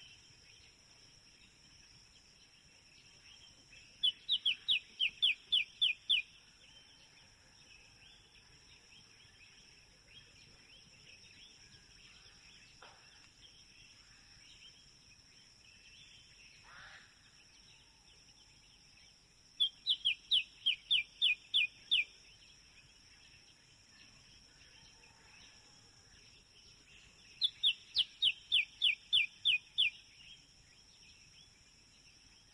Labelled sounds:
Splendid Sunbird (Cinnyris coccinigastrus)
- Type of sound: song